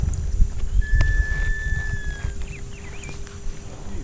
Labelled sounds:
Great Black Hawk (Buteogallus urubitinga)
- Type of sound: call
- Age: adult
- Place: Aruanã - GO (near Aruanã), Aruanã, Goiás, Brazil
- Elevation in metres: 260
- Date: 2024-03-22 8:57
- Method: in the hand